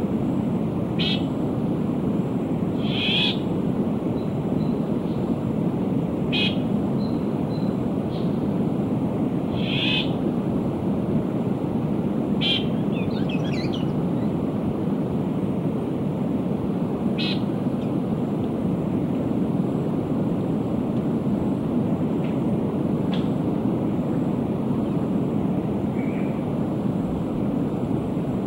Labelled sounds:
Mangrove Robin (Peneothello pulverulenta)
- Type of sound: song